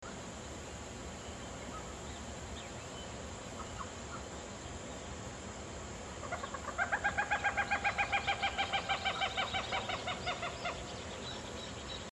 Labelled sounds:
Common Gallinule (Gallinula galeata)
- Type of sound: song
- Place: Minas, Uruguay
- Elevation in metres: 00
- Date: 2006-10-30 19:00